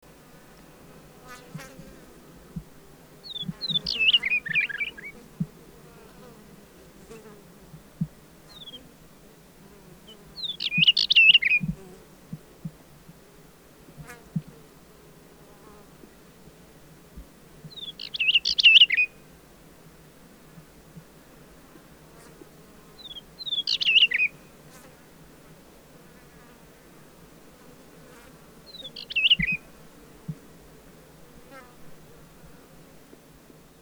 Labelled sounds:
White-crowned Wheatear (Oenanthe leucopyga)
- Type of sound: song
- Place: Tata, Guelmim-Es Semara, Morocco
- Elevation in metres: 550
- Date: 2000-03-07 16:00